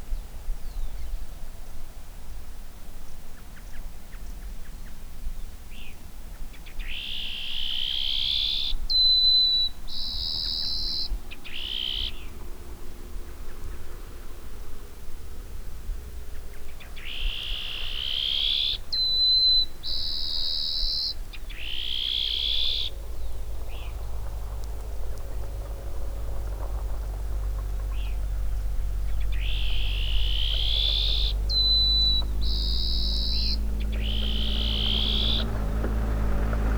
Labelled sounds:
Plain-colored Seedeater (Catamenia inornata)
- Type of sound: song
- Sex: male
- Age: adult
- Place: Calacali, 1.5Km desde la "Y a Moraspungo, Hacienda grande Amarilla, Ecuador
- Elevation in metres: 3000
- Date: 2023-05-21 07:55